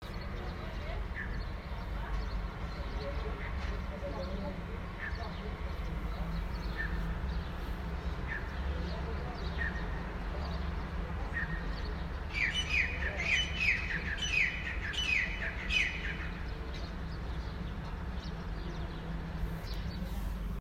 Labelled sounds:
Grey Francolin (Ortygornis pondicerianus)
- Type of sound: call
- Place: المنامة, محافظة العاصمة, Bahrain
- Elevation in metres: 10
- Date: 2020-02-01 13:00
- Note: Calling from the abandoned villa behind the Ramada